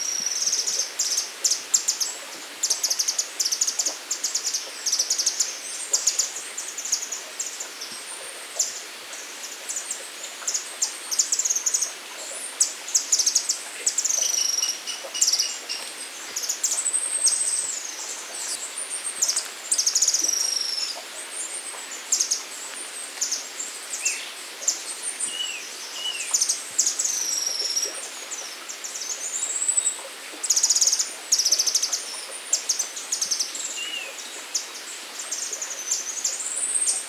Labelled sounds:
Handsome Flycatcher (Nephelomyias pulcher)
- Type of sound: call
- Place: Las Tangaras, Choco, Colombia
- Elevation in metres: 1700
- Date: 2020-02-10 06:30